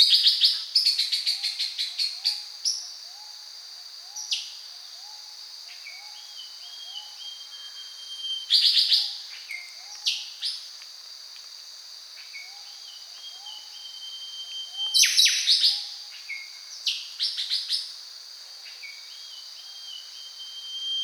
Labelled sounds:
Chestnut-backed Jewel-babbler (Ptilorrhoa castanonota)